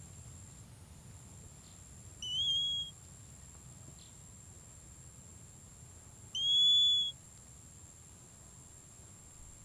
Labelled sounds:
Southern Beardless Tyrannulet (Camptostoma obsoletum)
- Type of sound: bird in hand
- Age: adult
- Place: Puerto Boyacá, Boyacá, Colombia
- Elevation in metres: 140
- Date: 2020-07-20 11:30